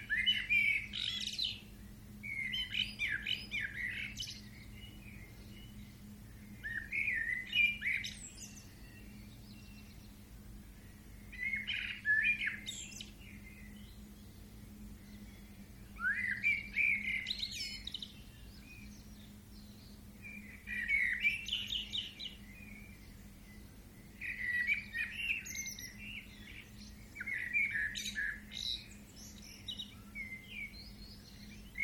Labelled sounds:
Common Blackbird (Turdus merula)
- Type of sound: song